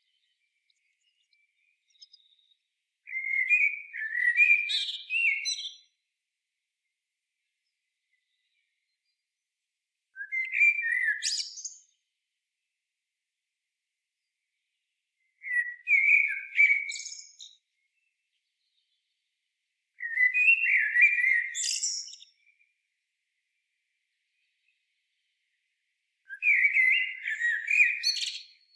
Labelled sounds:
Common Blackbird (Turdus merula)
- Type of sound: song